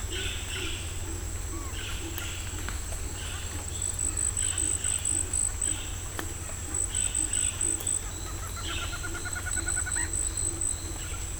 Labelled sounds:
Black-crowned Antshrike (Thamnophilus atrinucha)